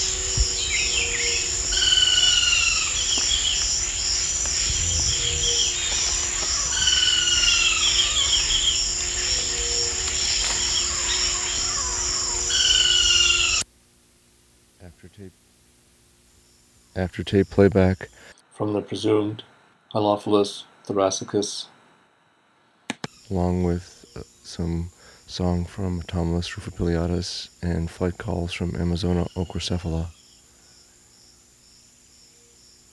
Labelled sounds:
Lemon-chested Greenlet (Hylophilus thoracicus)
- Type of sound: song